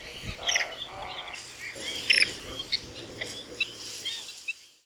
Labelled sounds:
Whiskered Tern (Chlidonias hybrida)
- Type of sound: call, flight call
- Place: Vauvert, Gard, Occitanie, France
- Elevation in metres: 0
- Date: 2017-07-29 08:00